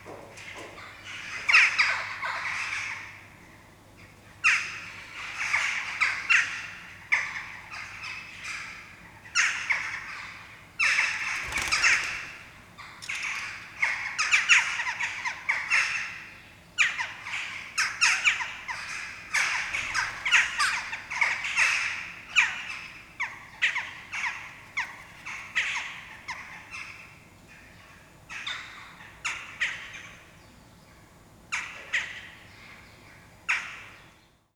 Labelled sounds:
Western Jackdaw (Coloeus monedula)
- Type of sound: call